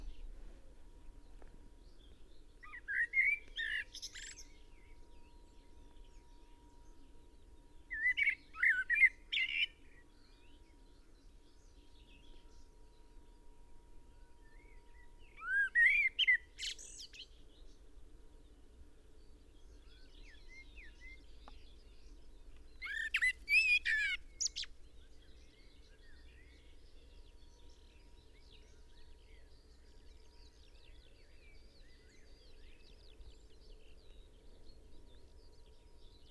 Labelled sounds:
Common Blackbird (Turdus merula)
- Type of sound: song
- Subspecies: merula
- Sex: male
- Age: adult
- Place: Ryedale District, (near West Lutton), North Yorkshire, England, United Kingdom
- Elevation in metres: 90
- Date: 2020-05-17 07:56